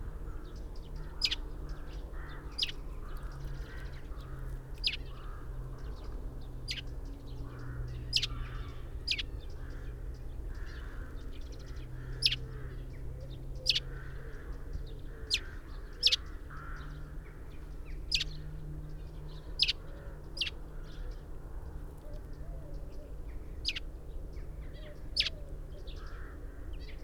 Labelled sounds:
Eurasian Tree Sparrow (Passer montanus)
- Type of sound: call
- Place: Ryedale District (near West Heslerton), North Yorkshire, England, United Kingdom
- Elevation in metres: 170
- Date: 2018-01-30 08:26
- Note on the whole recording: Tree sparrow call ... not filtered ... parabolic ... background noise ... pair of birds